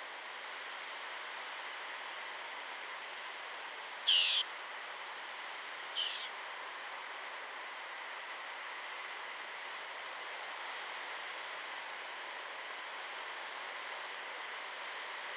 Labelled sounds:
Dartford Warbler (Curruca undata)
- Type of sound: song